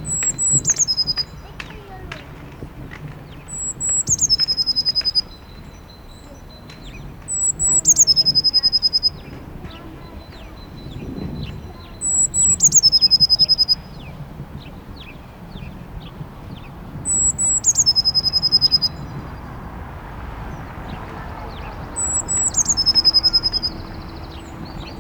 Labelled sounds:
Eurasian Blue Tit (Cyanistes caeruleus)
- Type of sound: song